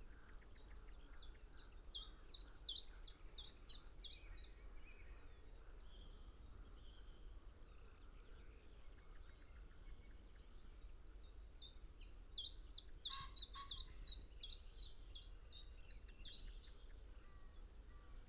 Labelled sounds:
Common Chiffchaff (Phylloscopus collybita)
- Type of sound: song